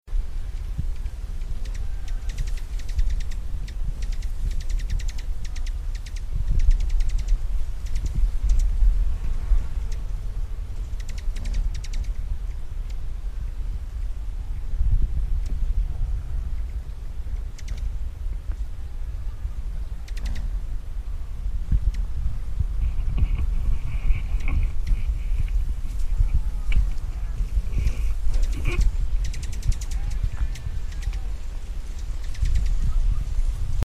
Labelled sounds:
Purple-collared Woodstar (Myrtis fanny)
- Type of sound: call
- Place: Abra Porculla, Piura, Peru
- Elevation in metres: 2100
- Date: 2006-09-16 16:00
- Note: Reidentified by Dan Lane. Bird flew 1 to several meters above ground along a steep rock